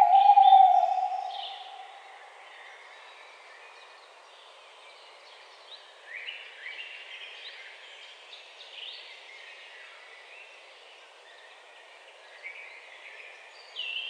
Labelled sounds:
Tawny Owl (Strix aluco)
- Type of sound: song